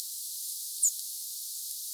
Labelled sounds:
Field Sparrow (Spizella pusilla)
- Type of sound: flight call
- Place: Sandy Hook, Monmouth Co., NJ, United States
- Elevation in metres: 0
- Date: 2022-01-28 08:00